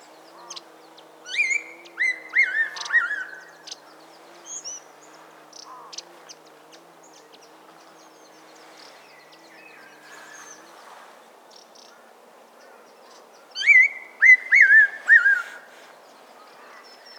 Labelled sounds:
Spotted Laughingthrush (Ianthocincla ocellata)
- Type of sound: song